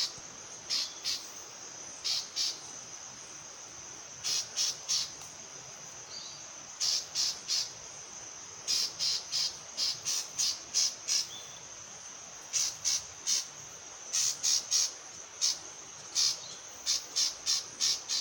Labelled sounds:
Bay Wren (Cantorchilus nigricapillus)
- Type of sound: alarm call